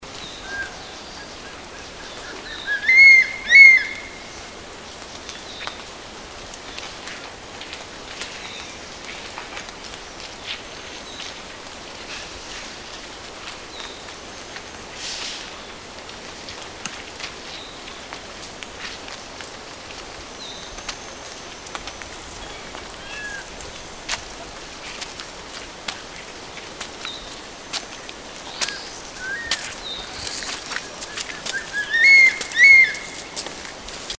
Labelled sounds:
Crested Serpent Eagle (Spilornis cheela)
- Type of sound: call
- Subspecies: cheela
- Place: Dhikala Forest Rest House, Jim Corbett National Park, Uttaranchal, India
- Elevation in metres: 600
- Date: 2011-03-05
- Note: From a perched bird. The heavy footfalls you hear at the end is from an elephant walking towards me